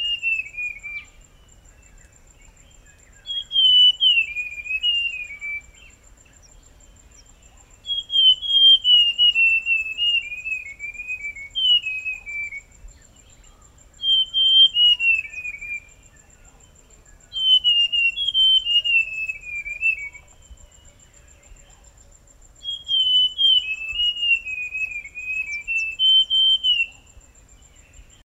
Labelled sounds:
Forest Scrub Robin (Cercotrichas leucosticta)
- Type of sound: song